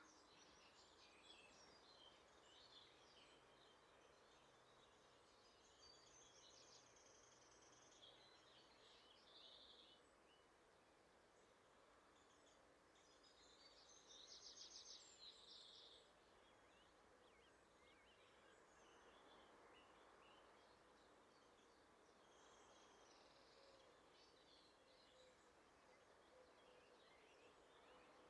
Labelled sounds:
Song Thrush (Turdus philomelos)